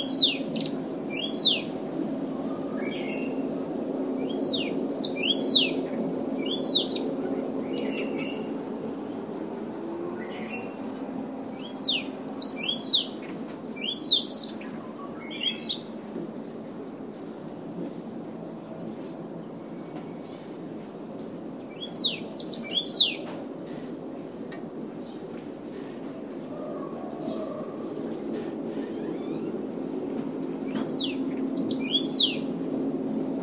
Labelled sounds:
Siberian Rubythroat (Calliope calliope)
- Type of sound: song